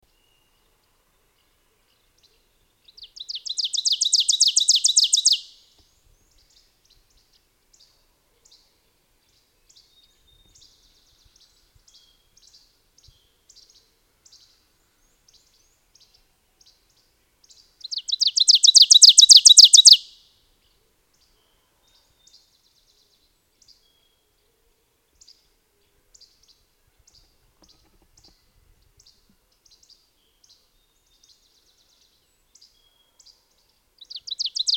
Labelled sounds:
Ovenbird (Seiurus aurocapilla)
- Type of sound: song
- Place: Wild River State Park, Chisago County, Minnesota, United States
- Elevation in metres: 260
- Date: 2014-05-10 06:30
- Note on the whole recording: Singing from a perch about 10m up in flooded riverside woodland. Recorded with Olympus LS-10S and parabolic reflector. No filtering